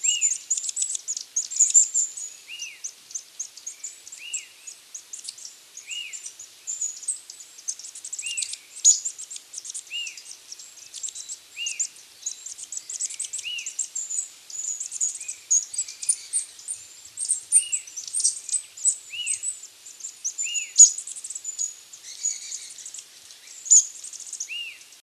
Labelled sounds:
Thorn-tailed Rayadito (Aphrastura spinicauda)
- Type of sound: call